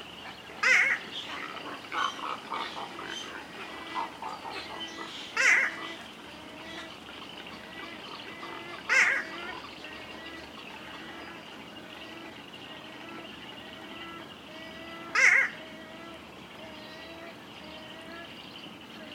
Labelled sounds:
Fish Crow (Corvus ossifragus)
- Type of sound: call